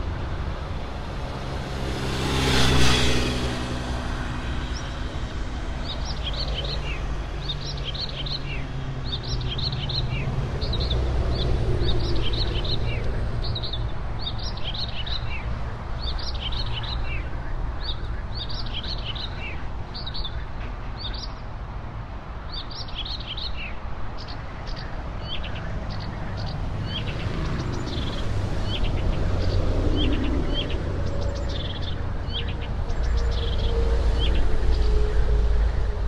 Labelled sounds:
Blyth's Reed Warbler (Acrocephalus dumetorum)
- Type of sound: song